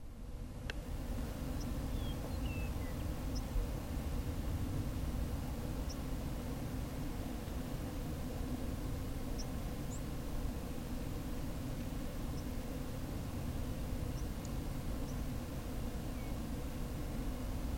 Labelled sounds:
Vesper Sparrow (Pooecetes gramineus)
- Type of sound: call
- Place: Kevin Rim, Toole County, Montana, United States
- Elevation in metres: 1200
- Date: 2015-08-10 06:47